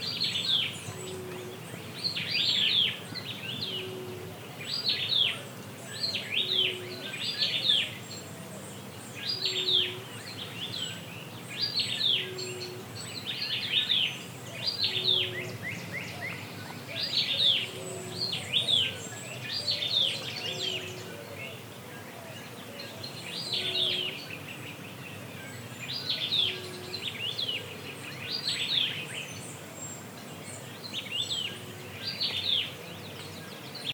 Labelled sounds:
Puerto Rican Vireo (Vireo latimeri)
- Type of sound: song